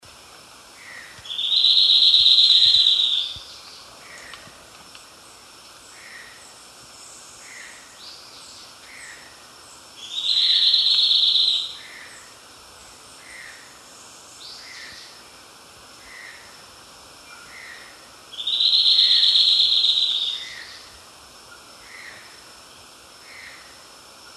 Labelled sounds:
Scalloped Antbird (Myrmoderus ruficauda)
- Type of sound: song
- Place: Estação Ecológica de Murici, Murici, Alagoas, Brazil
- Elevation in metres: 580
- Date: 2002-10-10 07:15
- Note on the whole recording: DCB 428-8B